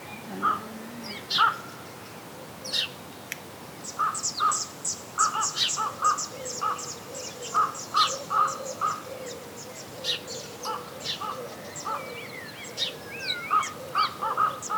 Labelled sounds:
Northern Raven (Corvus corax)